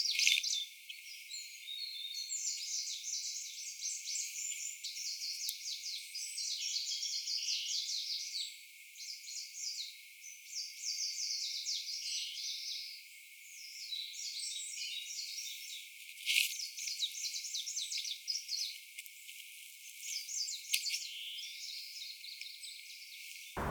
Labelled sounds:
Greenish Warbler (Phylloscopus trochiloides)
- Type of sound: song